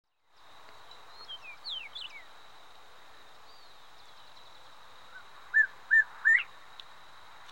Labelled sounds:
Crested Bobwhite (Colinus cristatus)
- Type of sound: call
- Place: Chocontá, Cundinamarca, Colombia
- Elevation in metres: 2700
- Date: 2017-06-19 08:30